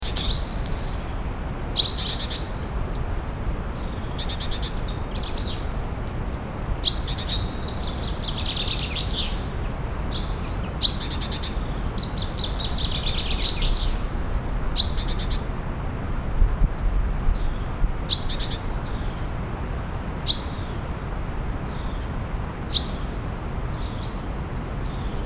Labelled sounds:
Great Tit (Parus major)
- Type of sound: alarm call, call
- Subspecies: major
- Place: La Teste-de-Buch, Gironde, Aquitaine, France
- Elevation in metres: 40
- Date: 2014-02-18 11:30
- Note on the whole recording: Pine forest at top of sand dune above the ocean. A Great Tit was calling in alarm, perched low in small bush while looking at us on the track. Another Great Tit was perched above in pine tree and calling too, but not in alarm. The territory is yet established and we were walking too close of them. The first bird was only a few metres from us